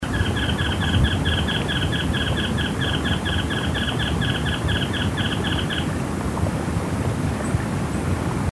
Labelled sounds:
Chusquea Tapaculo (Scytalopus parkeri)
- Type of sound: song
- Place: Azuay: upper Gualaceo-Limón road, Ecuador
- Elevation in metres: 3000
- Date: 1987-06-20
- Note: Tape ref. 1987 VIIIA 426-429